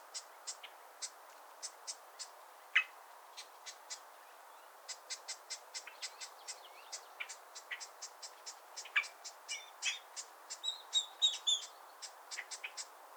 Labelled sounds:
Great-tailed Grackle (Quiscalus mexicanus)